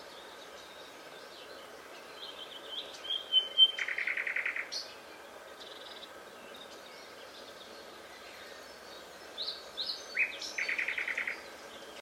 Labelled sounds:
Common Nightingale (Luscinia megarhynchos)
- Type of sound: song